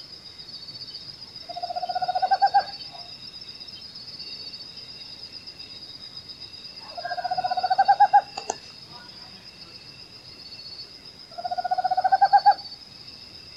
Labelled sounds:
Tropical Screech Owl (Megascops choliba)
- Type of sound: song